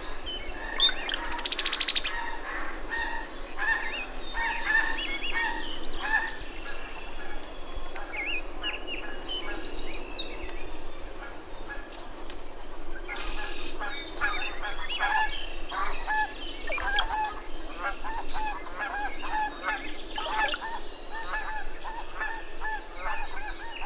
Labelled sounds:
Brown-headed Cowbird (Molothrus ater)